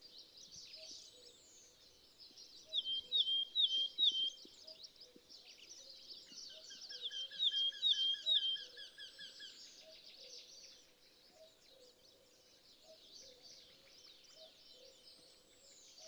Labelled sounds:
Willow Tit (Poecile montanus)
- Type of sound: song